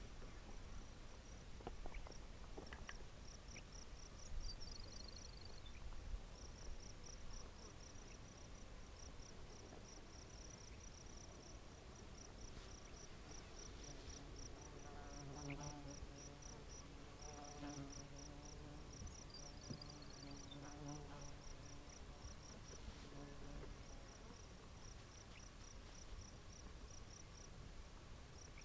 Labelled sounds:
Baird's Sparrow (Centronyx bairdii)
- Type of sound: song
- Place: Bowdoin National Wildlife Refuge, Phillips Co., Montana, United States
- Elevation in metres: 700
- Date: 2015-05-29 12:38